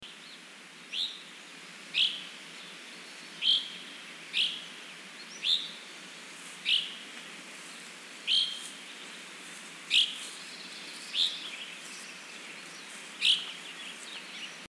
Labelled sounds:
Evening Grosbeak (Hesperiphona vespertina)
- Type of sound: song
- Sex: male
- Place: Davenport Campground, Custer County, Colorado, United States
- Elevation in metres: 2600
- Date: 2017-06-03 07:13